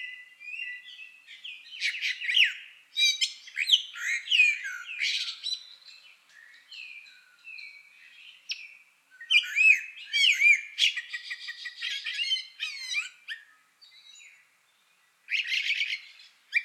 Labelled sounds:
Chinese Blackbird (Turdus mandarinus)